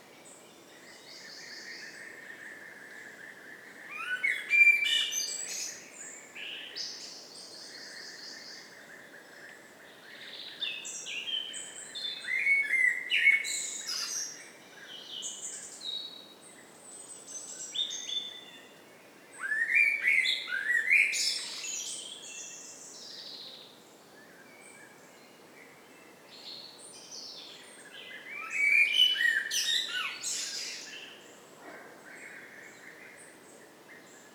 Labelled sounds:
Common Blackbird (Turdus merula)
- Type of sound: song